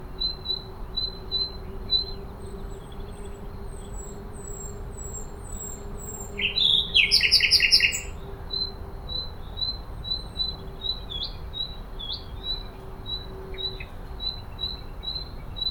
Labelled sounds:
Common Nightingale (Luscinia megarhynchos)
- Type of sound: alarm call, call, subsong
- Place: Trento (near Località Produttiva I), Provincia autonoma di Trento, Trentino-Alto Adige, Italy
- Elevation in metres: 200
- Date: 2023-05-01 09:30